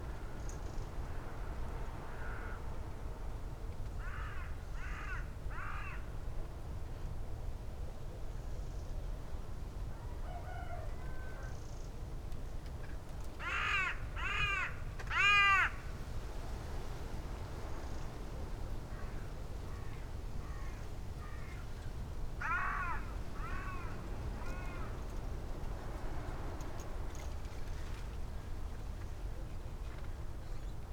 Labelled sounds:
Carrion Crow (Corvus corone)
- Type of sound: call, flight call
- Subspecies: corone
- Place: Ryedale District, (near Helperthorpe), North Yorkshire, England, United Kingdom
- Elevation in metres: 80
- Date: 2020-01-05 08:05